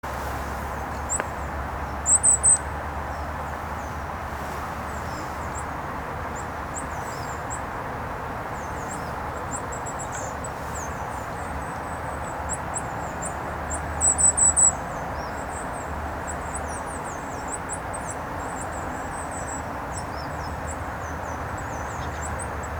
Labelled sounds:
Goldcrest (Regulus regulus)
- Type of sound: call
- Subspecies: regulus
- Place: Cheboksary, gorod Cheboksary, Республика Чувашская - Чувашия, Russian Federation
- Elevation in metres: 190
- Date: 2016-10-01 10:00